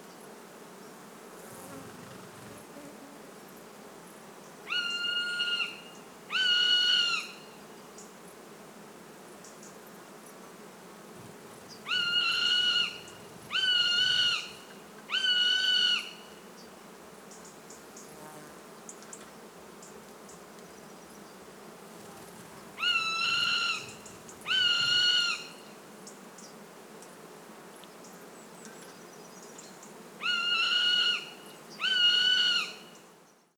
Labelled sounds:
Common Buzzard (Buteo buteo)
- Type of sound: begging call